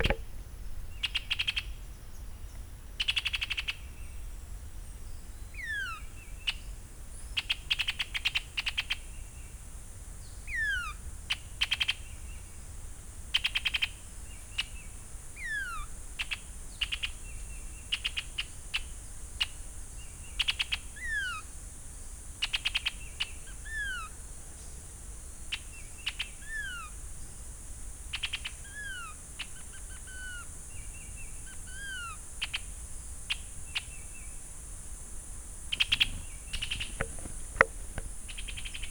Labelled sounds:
Fasciated Antshrike (Cymbilaimus lineatus)
- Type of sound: call
- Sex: female
- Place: Pipeline Road, Soberania National Park, Panama
- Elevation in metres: 70
- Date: 2017-01-13 06:32
- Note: She called for many minutes as she foraged about 1 m above head height, about 3 m away. She was calling before we approached her, and kept calling after we left her